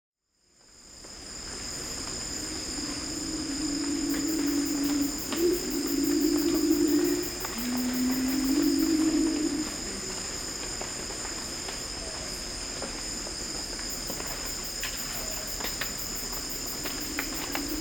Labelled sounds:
Cinnamon-bellied Imperial Pigeon (Ducula basilica)
- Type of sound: song
- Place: Weda, Central Halmahera, North Maluku, Indonesia
- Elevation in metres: 80
- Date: 2019-09-01 07:30